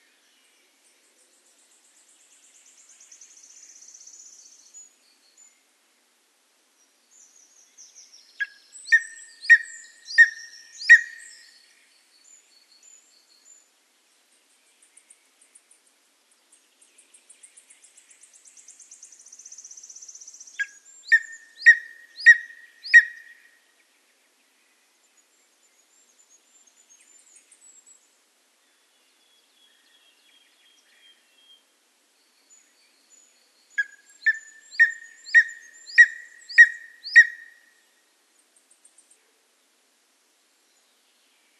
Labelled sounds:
Greater Spotted Eagle (Clanga clanga)
- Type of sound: call